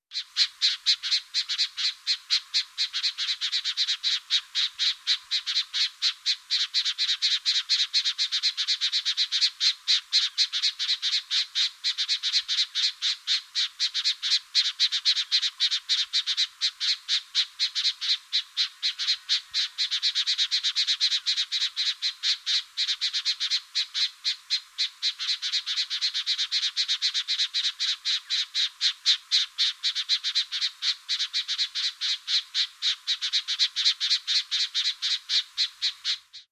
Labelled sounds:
Grass Wren (Cistothorus platensis)
- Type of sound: call
- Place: Bosque Unchog, Huánuco, Peru
- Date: 2008-07-29 07:30
- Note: ID certainty 100%. (Archiv. tape 533 side A track 107 seq. A)